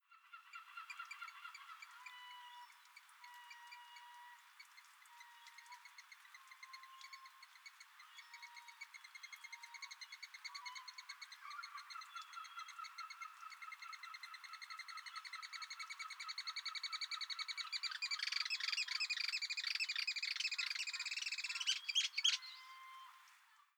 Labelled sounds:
Des Murs's Wiretail (Sylviorthorhynchus desmurii)
- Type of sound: song
- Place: Punta Pelluco - Puerto Montt - Región de los Lagos - Chile, Chile
- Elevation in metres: 20
- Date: 2016-05-30 11:00